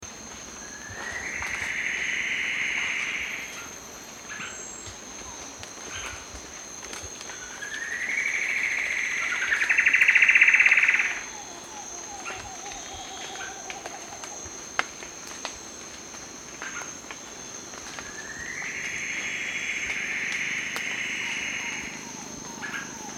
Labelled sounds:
Plumbeous Antbird (Myrmelastes hyperythrus)
- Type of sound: song
- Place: Rio Javarí, AM. Reserva Natural Palmarí, Brazil
- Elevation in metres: 80
- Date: 2020-09-20 08:00